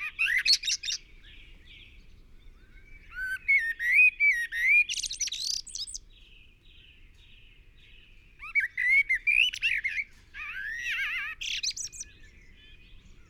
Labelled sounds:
Common Blackbird (Turdus merula)
- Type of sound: song